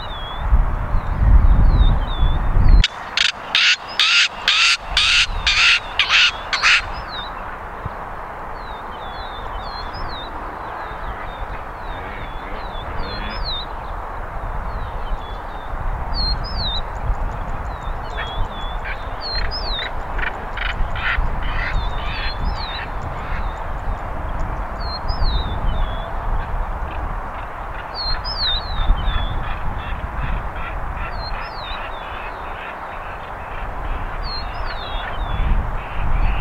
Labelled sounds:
Northern Black Korhaan (Afrotis afraoides)
- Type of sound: call, flight call
- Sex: male, uncertain
- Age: adult
- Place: Grassland area near Marianne ave, Centurion, Gauteng, South Africa
- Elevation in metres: 1400
- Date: 2020-12-17 10:30